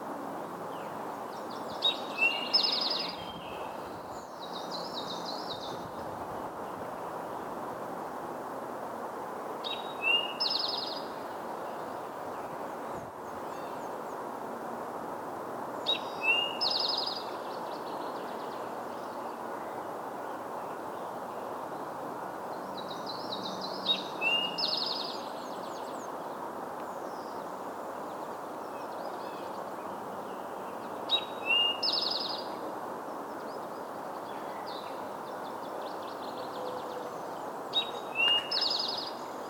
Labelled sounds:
Eastern Towhee (Pipilo erythrophthalmus)
- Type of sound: song
- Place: Moose Hill Wildlife Sanctuary, Sharon, Norfolk County, Massachusetts, United States
- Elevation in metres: 110
- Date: 2016-05-09 06:40